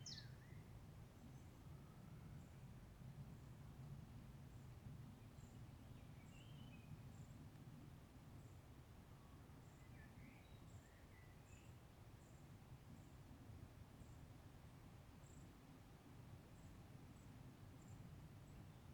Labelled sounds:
Common Chiffchaff (Phylloscopus collybita)